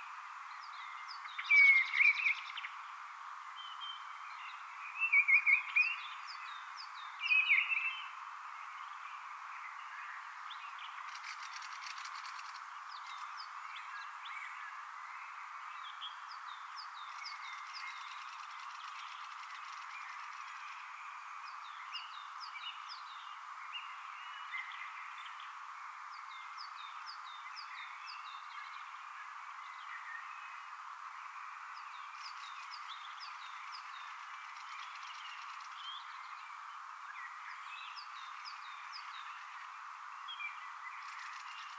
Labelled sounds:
Mistle Thrush (Turdus viscivorus)